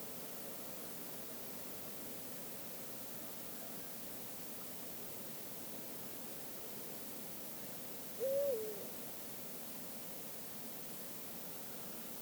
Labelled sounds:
Eurasian Eagle-Owl (Bubo bubo)
- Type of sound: song